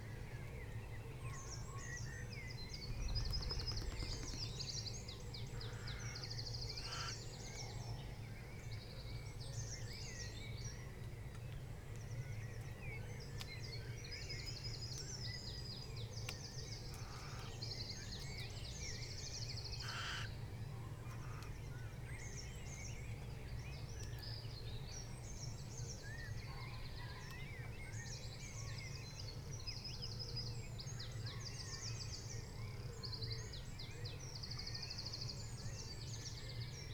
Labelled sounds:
Little Owl (Athene noctua)
- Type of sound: call
- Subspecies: vidalii
- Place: Ryedale District, (near Helperthorpe), North Yorkshire, England, United Kingdom
- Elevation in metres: 70
- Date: 2019-04-19 05:25